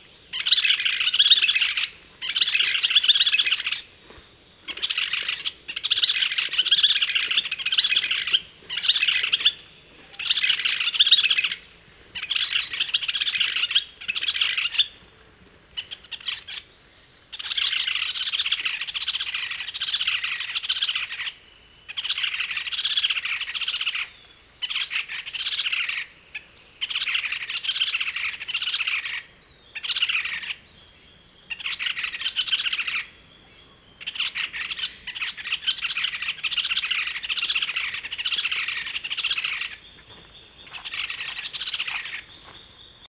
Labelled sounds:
Yellow-billed Nunbird (Monasa flavirostris)
- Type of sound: song